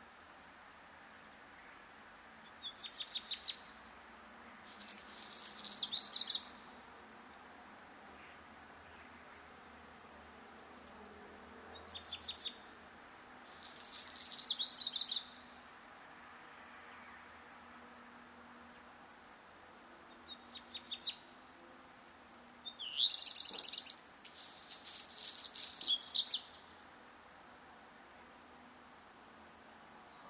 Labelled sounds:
Black Redstart (Phoenicurus ochruros)
- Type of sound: song